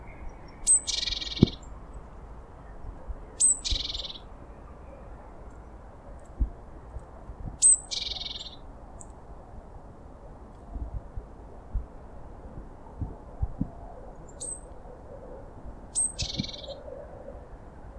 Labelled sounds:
Great Tit (Parus major)
- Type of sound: call
- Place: Geel, Antwerpen, Vlaanderen, Belgium
- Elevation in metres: 20
- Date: 2017-01-20 09:05